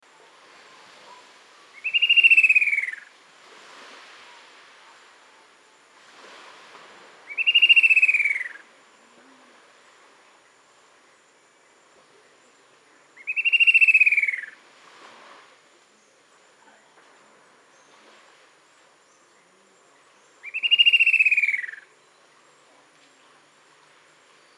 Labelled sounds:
Yellow-billed Kingfisher (Syma torotoro)
- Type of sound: call
- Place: Waigeo, Raja Ampat Islands, West Papua, Indonesia
- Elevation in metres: 750
- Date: 2014-12-26 18:05